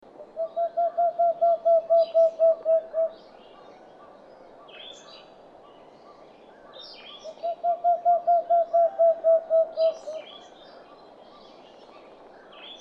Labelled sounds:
Whiskered Screech Owl (Megascops trichopsis)
- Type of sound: song
- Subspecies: trichopsis
- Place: NE slope Volcan de Fuego, Jalisco, Mexico
- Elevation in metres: 2000
- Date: 2015-04-06 06:12